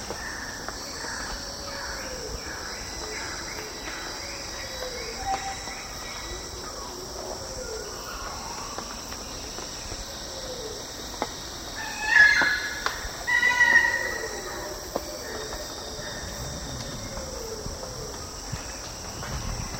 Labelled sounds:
New Guinea Scrubfowl (Megapodius decollatus)
- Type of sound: song